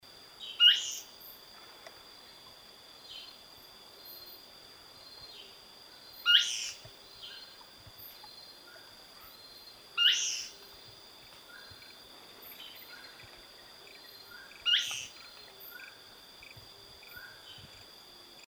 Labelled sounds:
Magdalena Tapaculo (Scytalopus rodriguezi)
- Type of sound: call
- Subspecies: yariguiorum
- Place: RNA Reinita Cielo Azul, Colombia
- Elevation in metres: 1800
- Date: 2014-02-25